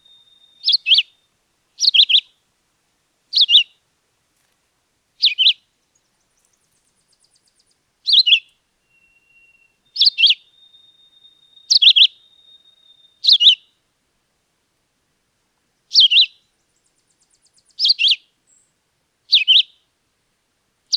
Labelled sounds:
Philadelphia Vireo (Vireo philadelphicus)
- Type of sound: song